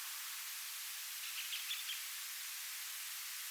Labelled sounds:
Ring Ouzel (Turdus torquatus)
- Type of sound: nocturnal flight call
- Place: Bremerhaven, Bremen, Germany
- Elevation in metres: 10
- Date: 2020-04-16 01:00